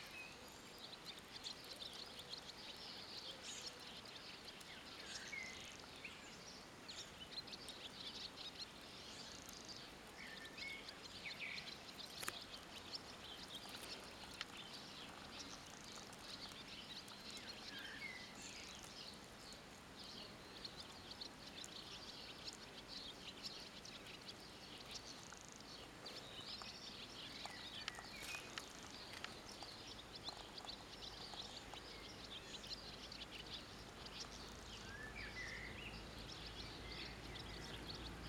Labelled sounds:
Barn Swallow (Hirundo rustica)
- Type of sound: song